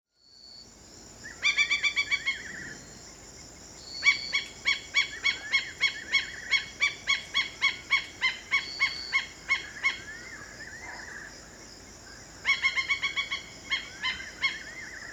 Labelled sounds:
African Wattled Lapwing (Vanellus senegallus)
- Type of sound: call
- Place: Kafue National Park, Zambia
- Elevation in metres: 1100
- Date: 2023-08-22 19:00